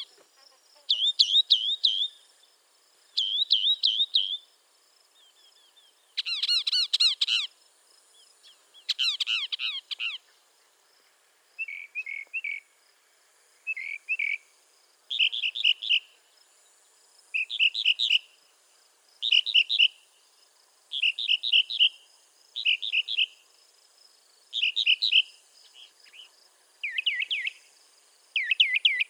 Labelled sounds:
Northern Mockingbird (Mimus polyglottos)
- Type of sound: song